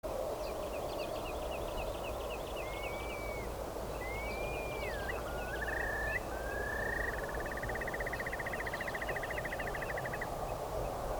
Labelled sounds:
Eurasian Whimbrel (Numenius phaeopus)
- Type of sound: song
- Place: Purovsky District, Yamalo-Nenetskiy, Russian Federation
- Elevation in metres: 110
- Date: 2018-06-09 18:30